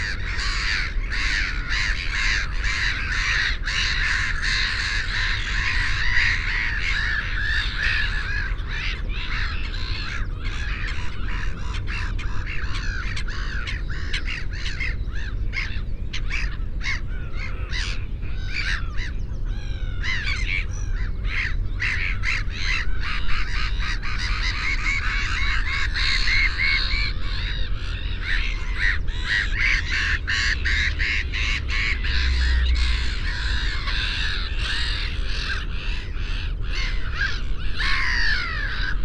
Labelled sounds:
Black-headed Gull (Chroicocephalus ridibundus)
- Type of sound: call, flight call
- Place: Fareham District (near Warsash), Hampshire, England, United Kingdom
- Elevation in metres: 0
- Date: 2004-03-30 08:07